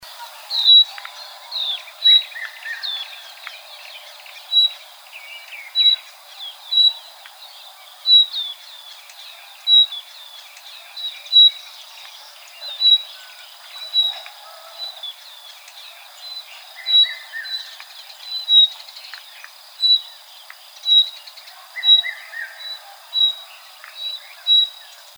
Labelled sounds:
Pygmy Batis (Batis perkeo)
- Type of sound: call
- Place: Arusha, Arusha, Tanzania
- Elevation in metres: 1400
- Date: 2011-11-10 06:58
- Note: Two individuals vocalizing simultaneously. Habitat: wooded garden and fields